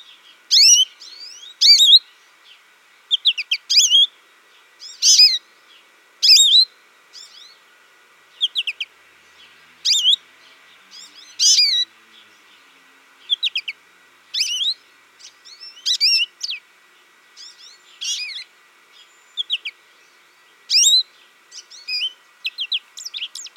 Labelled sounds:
American Goldfinch (Spinus tristis)
- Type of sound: song